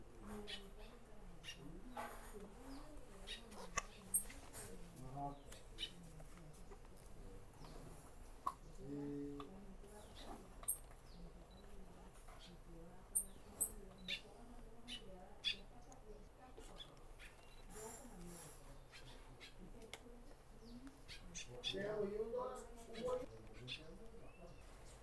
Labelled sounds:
Scarlet-rumped Tanager (Ramphocelus passerinii)
- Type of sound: call
- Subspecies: costaricensis
- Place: Bosque del Rio Tigre Lodge, Osa Peninsula, Costa Rica
- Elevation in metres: 80
- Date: 2020-03-05 11:30